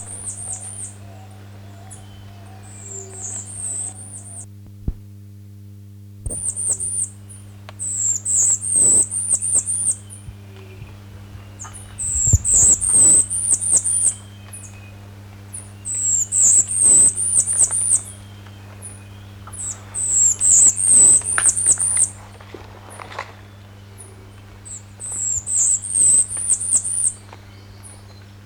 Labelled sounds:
Tanager Finch (Oreothraupis arremonops)
- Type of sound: song